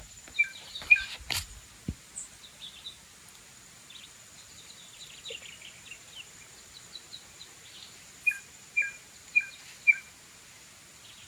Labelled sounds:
Pale Batis (Batis soror)
- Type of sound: call
- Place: San Sebastian, Vilankulo, Inhambane Province, Mozambique
- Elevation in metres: 0
- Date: 2021-05-18 08:45